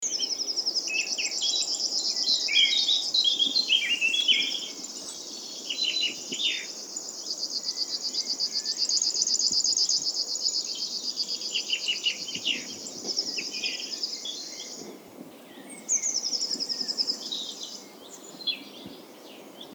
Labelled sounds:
River Warbler (Locustella fluviatilis)
- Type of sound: song
- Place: Deurningen, Oldenzaal, Overijssel, Netherlands
- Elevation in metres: 30
- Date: 2017-05-29 20:30